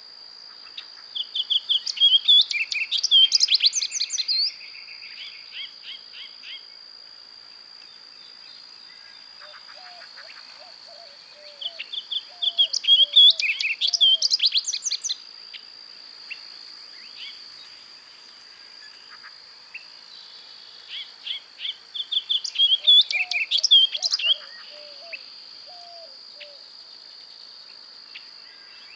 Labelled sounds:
Orchard Oriole (Icterus spurius)
- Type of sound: song